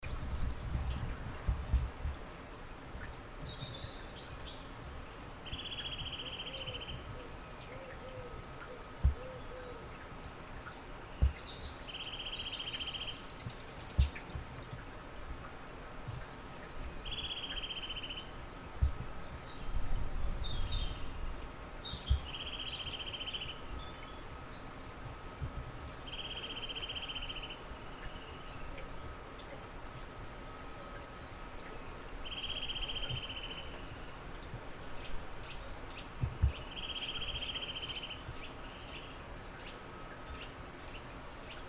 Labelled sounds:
Eurasian Nuthatch (Sitta europaea)
- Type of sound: alarm call, song, streptopelia decaocto (song) building th
- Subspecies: caesia
- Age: adult
- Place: Arudy, Pyrénées-Atlantiques, Nouvelle-Aquitaine, France
- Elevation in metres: 400
- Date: 2020-02-26 15:00
- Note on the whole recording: The ssp. is certain because we ring Sitta europaea caesia in this woody park (Quercus robur, Tilia, Fraxinus, ...)